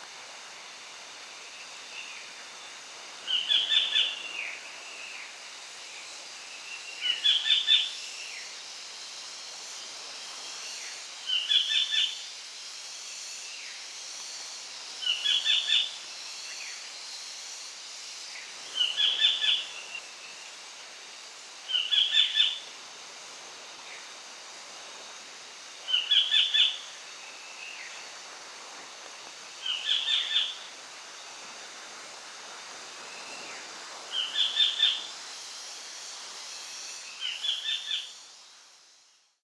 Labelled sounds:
Collared Kingfisher (Todiramphus chloris)
- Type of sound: call